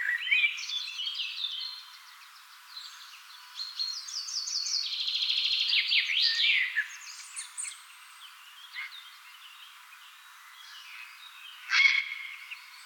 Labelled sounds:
Eurasian Blackcap (Sylvia atricapilla)
- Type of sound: song